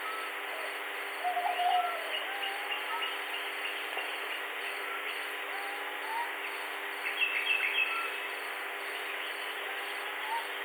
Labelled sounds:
Tawny Owl (Strix aluco)
- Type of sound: song